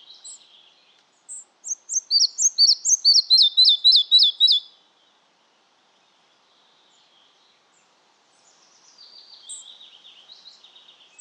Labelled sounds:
Red-breasted Flycatcher (Ficedula parva)
- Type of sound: song